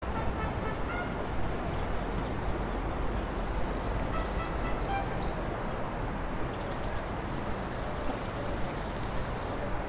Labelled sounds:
Tropical Kingbird (Tyrannus melancholicus)
- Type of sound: song
- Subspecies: satrapa
- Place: Provincia de Guanacaste, Costa Rica
- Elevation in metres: 10
- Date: 2017-01-18 18:00